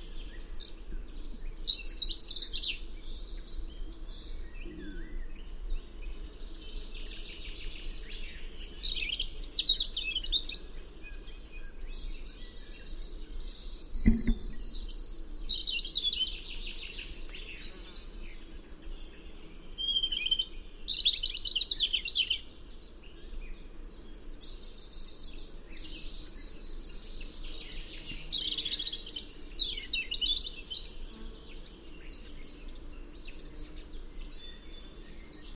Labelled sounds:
European Robin (Erithacus rubecula)
- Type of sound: song